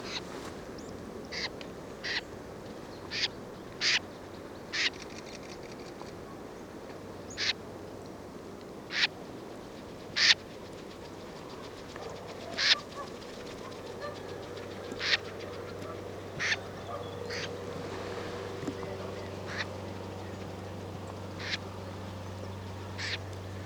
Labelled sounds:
Common Snipe (Gallinago gallinago)
- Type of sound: flight call
- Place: Marck, Pas-de-Calais, Hauts-de-France, France
- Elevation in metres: 0
- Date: 2020-10-03 11:00